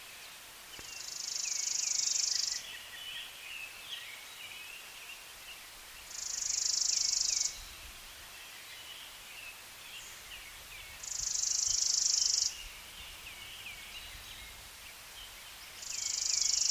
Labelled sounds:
Chipping Sparrow (Spizella passerina)